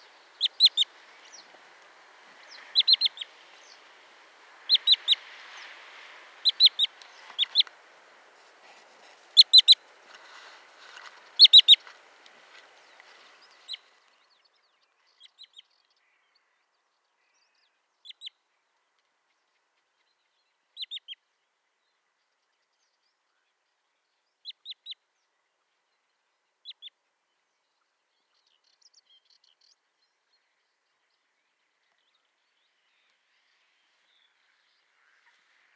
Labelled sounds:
Wood Sandpiper (Tringa glareola)
- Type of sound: flight call
- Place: Ersa, Haute-Corse, Corsica, France
- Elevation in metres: 0
- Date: 2019-04-14 07:00